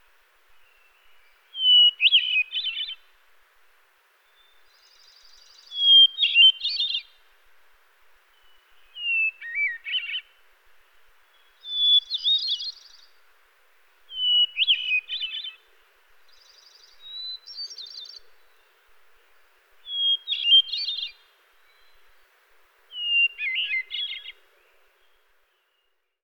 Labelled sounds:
Hermit Thrush (Catharus guttatus)
- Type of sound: song